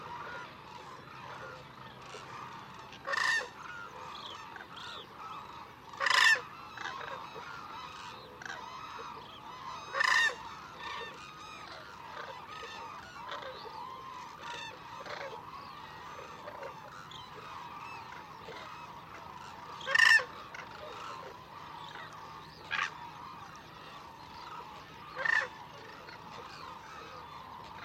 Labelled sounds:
Hooded Crane (Grus monacha)
- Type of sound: call
- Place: Izumi-shi, Kagoshima-ken, Japan
- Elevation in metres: 0
- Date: 2015-01-25 10:00